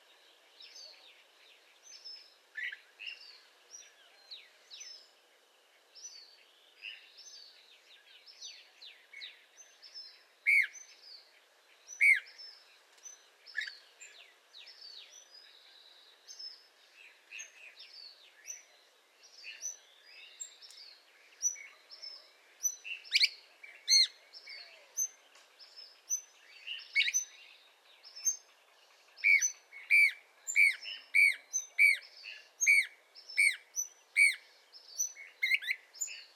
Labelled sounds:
Brown-crested Flycatcher (Myiarchus tyrannulus)